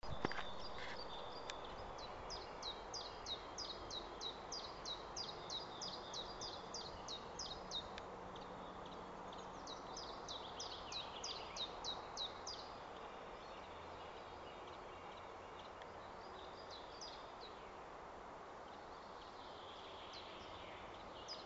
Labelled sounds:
Common Chiffchaff (Phylloscopus collybita)
- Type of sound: song
- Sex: male
- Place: Urzhumka, Zvenigovsky District, Mari El Republic, Russian Federation
- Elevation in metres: 60
- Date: 2013-05-09 11:00